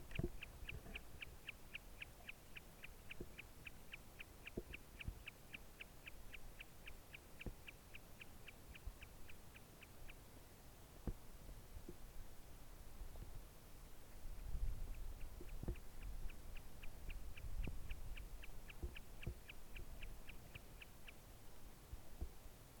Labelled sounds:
Common Snipe (Gallinago gallinago)
- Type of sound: call
- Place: Kilmory, Isle of Rum, Scotland, United Kingdom
- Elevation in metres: 40
- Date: 2021-04-17 08:50